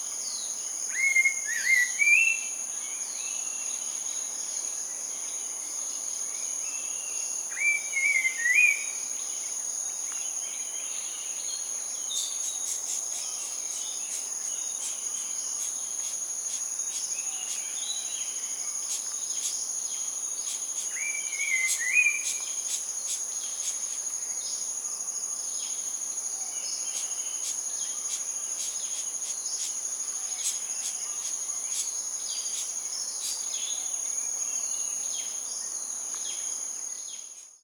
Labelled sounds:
Abbott's Babbler (Malacocincla abbotti)